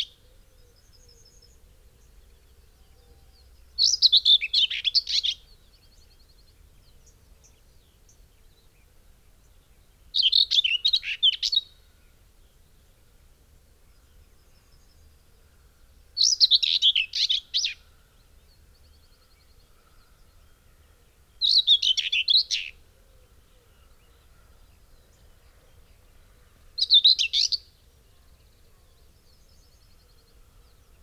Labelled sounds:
Common Whitethroat (Curruca communis)